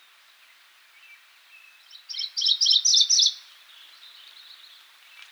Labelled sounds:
MacGillivray's Warbler (Geothlypis tolmiei)
- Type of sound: song
- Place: Gregory Canyon, Boulder Co., Colorado, United States
- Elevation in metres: 1700
- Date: 2016-06-26 06:41
- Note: Male MacGillivray's Warbler singing along the creek near the base of Gregory Canyon